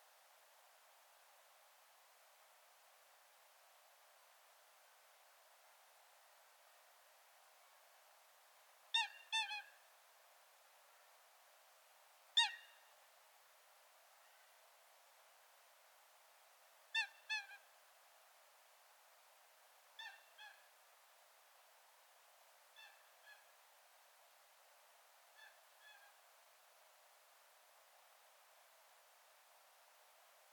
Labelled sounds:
Eurasian Coot (Fulica atra)
- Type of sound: nocturnal flight call